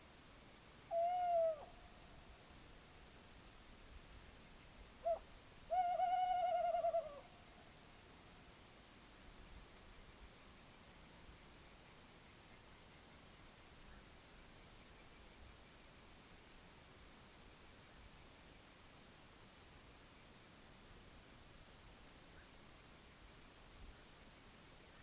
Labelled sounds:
Tawny Owl (Strix aluco)
- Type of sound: song
- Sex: male
- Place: Brusnengo, Provincia di Biella, Piemonte, Italy
- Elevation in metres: 240
- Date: 2021-04-22 00:00